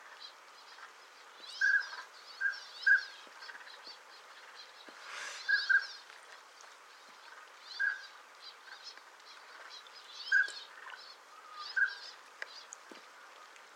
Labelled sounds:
Northern Pintail (Anas acuta)
- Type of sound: call
- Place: Réserve Ornithologique Du Teich (near Le Teich), Gironde, Nouvelle-Aquitaine, France
- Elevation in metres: 0
- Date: 2024-03-23 17:00